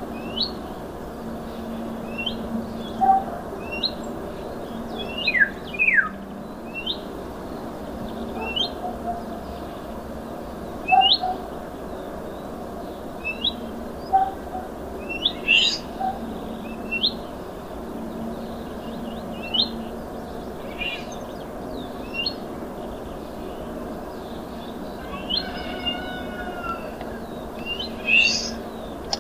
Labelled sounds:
Common Redstart (Phoenicurus phoenicurus)
- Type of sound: call